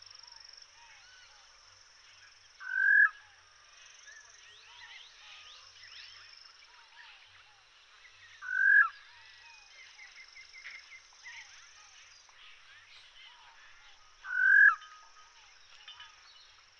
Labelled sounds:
Lesser Ground Cuckoo (Morococcyx erythropygus)
- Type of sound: song